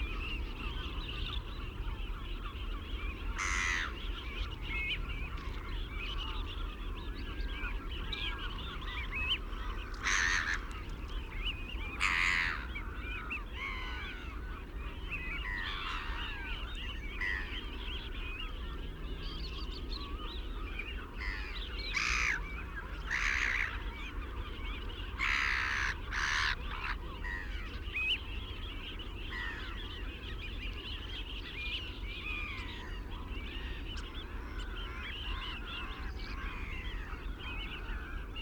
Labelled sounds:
Black-headed Gull (Chroicocephalus ridibundus)
- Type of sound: call